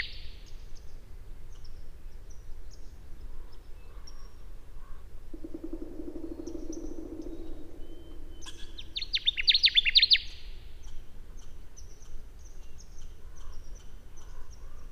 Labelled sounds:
Connecticut Warbler (Oporornis agilis)
- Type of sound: song